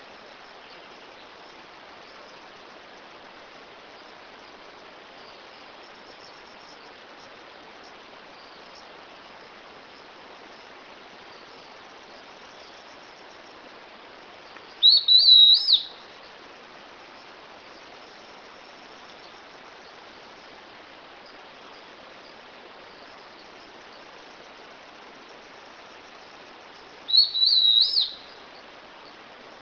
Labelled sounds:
Stripe-backed Antbird (Myrmorchilus strigilatus)
- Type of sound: song